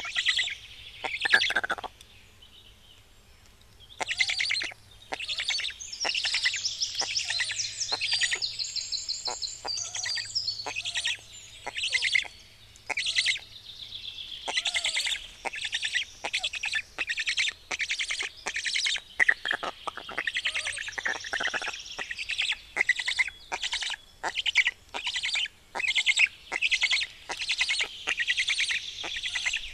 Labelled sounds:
Black Stork (Ciconia nigra)